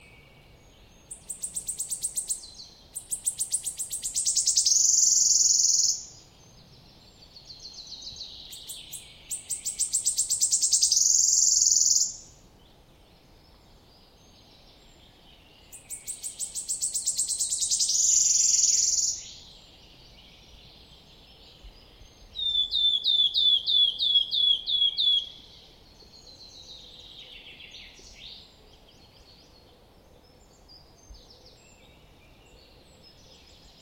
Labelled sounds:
Wood Warbler (Phylloscopus sibilatrix)
- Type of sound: song
- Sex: male
- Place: Vouillé, Vienne, Nouvelle-Aquitaine, France
- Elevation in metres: 140
- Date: 2018-05-01 08:00
- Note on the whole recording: Mixed forest, hardwood plot (mainly oaks). Unpaired male